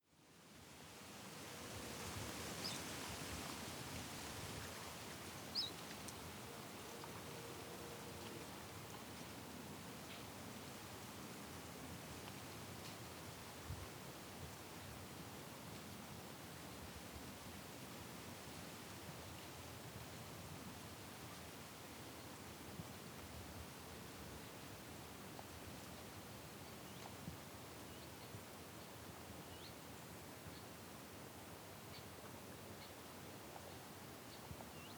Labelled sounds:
Common Chiffchaff (Phylloscopus collybita)
- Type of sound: call
- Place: Enzkreis (near Mühlacker), Karlsruhe, Baden-Württemberg, Germany
- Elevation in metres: 340
- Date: 2018-10-07 17:12